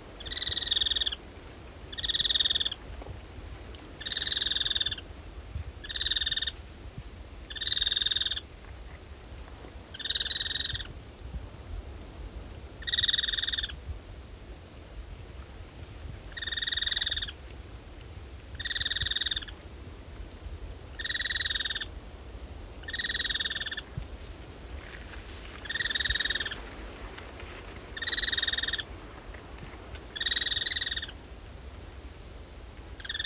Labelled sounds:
Loja Tapaculo (Scytalopus androstictus)
- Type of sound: call